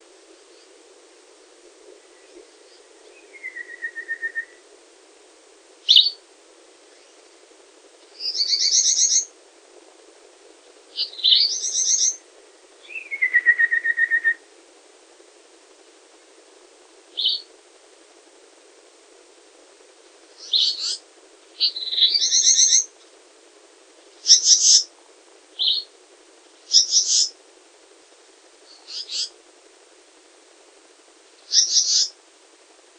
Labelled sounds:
Blue-mantled Crested Flycatcher (Trochocercus cyanomelas)
- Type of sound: call
- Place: Sodwana Bay Forest, South Africa
- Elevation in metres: 10
- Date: 2014-05-02 08:00
- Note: two ind. chasing each other, at least one male